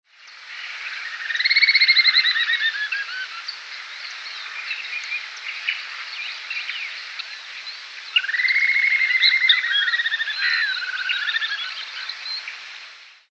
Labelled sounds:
Swainson's Flycatcher (Myiarchus swainsoni)
- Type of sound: song
- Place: Mercedes, Corrientes, Argentina
- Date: 1999-11-26